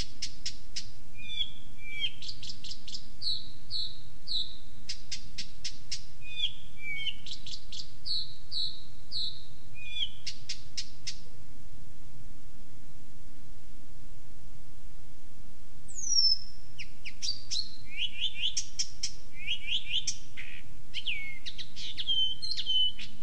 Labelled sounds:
Blyth's Reed Warbler (Acrocephalus dumetorum)
- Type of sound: song